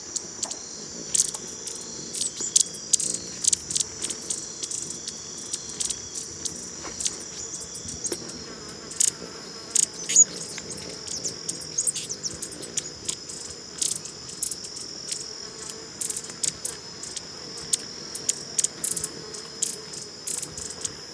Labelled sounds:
Violet-headed Hummingbird (Klais guimeti)
- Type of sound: flight call
- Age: adult
- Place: Plataforma, San Martin, Peru
- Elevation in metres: 1600
- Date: 2022-11-08 17:00